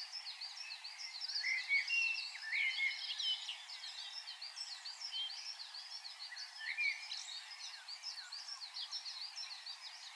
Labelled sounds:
Common Blackbird (Turdus merula)
- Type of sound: song